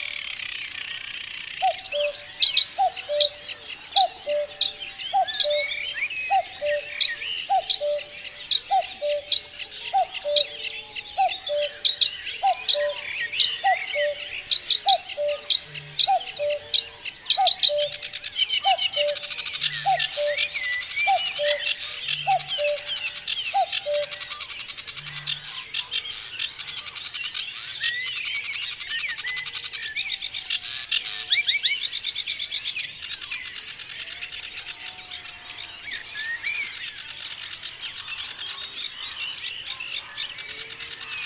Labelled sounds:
Sedge Warbler (Acrocephalus schoenobaenus)